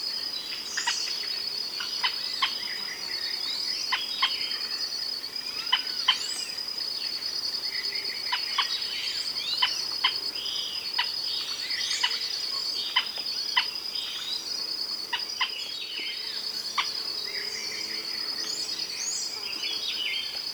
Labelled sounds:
Pinto's Spinetail (Synallaxis infuscata)
- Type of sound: song